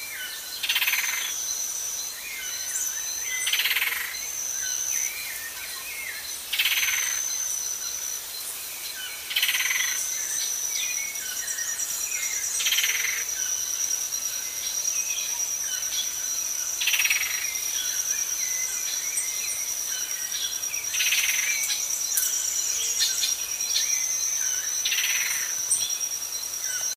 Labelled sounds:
Slaty Spinetail (Synallaxis brachyura)
- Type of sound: call